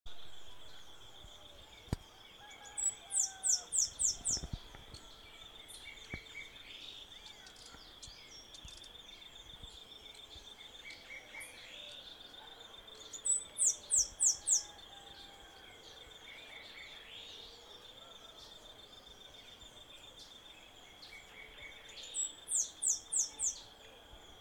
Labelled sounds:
Saffron-billed Sparrow (Arremon flavirostris)
- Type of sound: song
- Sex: male
- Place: Foz do Iguaçu, Foz do Iguaçu, Paraná, Brazil
- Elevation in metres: 180
- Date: 2020-09-20 06:36